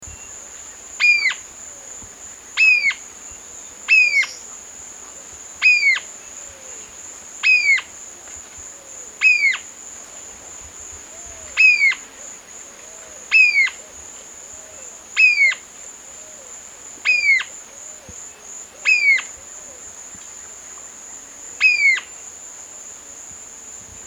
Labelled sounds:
Green-tailed Jacamar (Galbula galbula)
- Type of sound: call
- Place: Amajari, State of Roraima, Brazil
- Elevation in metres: 130
- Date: 2019-01-26 07:30